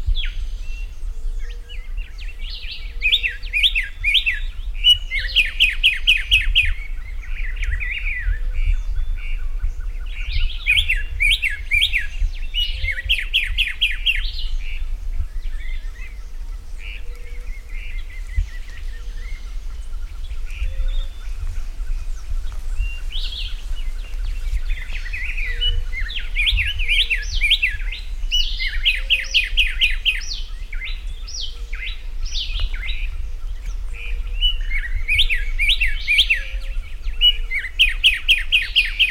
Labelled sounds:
Black-striped Sparrow (Arremonops conirostris)
- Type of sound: song